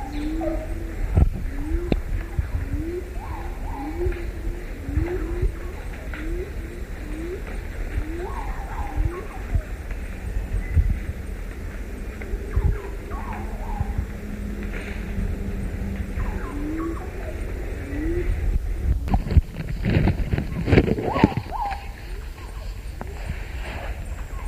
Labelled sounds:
Superb Pitta (Pitta superba)
- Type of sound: call